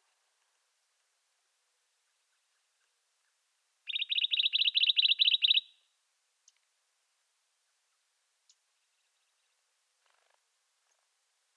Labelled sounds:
Juniper Titmouse (Baeolophus ridgwayi)